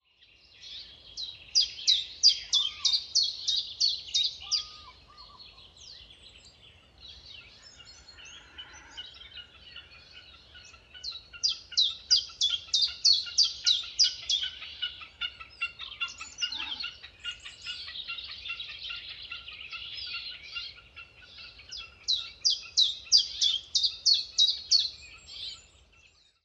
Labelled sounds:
Common Chiffchaff (Phylloscopus collybita)
- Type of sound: song
- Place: Sönnerstgrundet, Umeå, Västerbottens län, Sweden
- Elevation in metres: 0
- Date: 2024-05-02 07:00